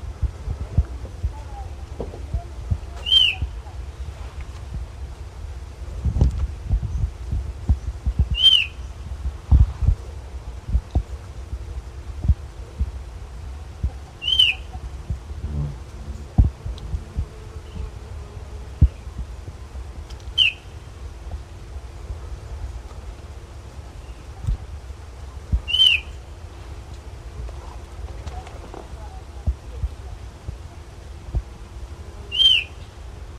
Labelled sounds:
Ochre-fronted Antpitta (Grallaricula ochraceifrons)
- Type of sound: song